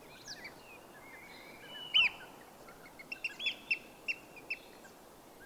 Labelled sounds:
Eurasian Oystercatcher (Haematopus ostralegus)
- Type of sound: call
- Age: adult
- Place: O Baixo Miño (near La Guardia), Pontevedra, Galicia, Spain
- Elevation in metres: 0
- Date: 2023-04-09 10:30